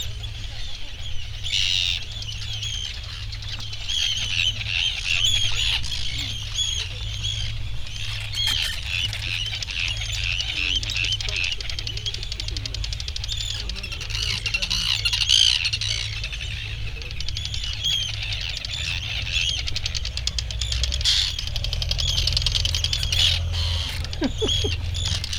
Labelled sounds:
Arctic Tern (Sterna paradisaea)